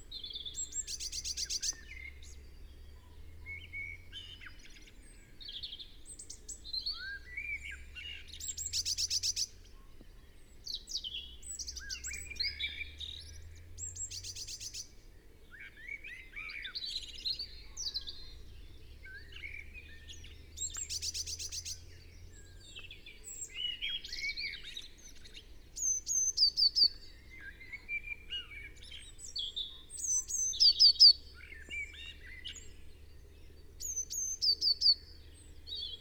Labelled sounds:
Eurasian Blue Tit (Cyanistes caeruleus)
- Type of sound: call